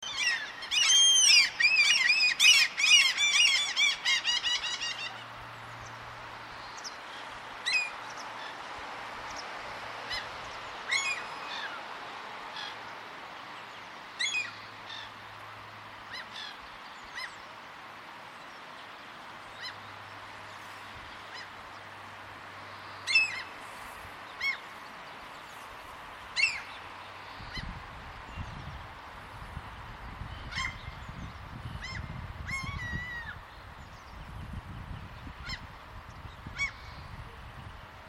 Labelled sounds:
Common Gull (Larus canus)
- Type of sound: call, song
- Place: Kadriorg, Tallinn, Estonia
- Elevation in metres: 20
- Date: 2015-04-05 11:38